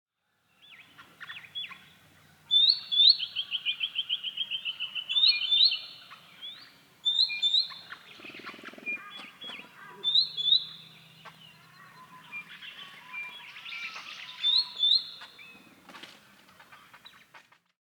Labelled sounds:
Red-rumped Parrot (Psephotus haematonotus)
- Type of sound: call
- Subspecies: haematonotus
- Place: The Pilliga, New South Wales, Australia
- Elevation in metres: 320
- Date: 2020-06-27 09:00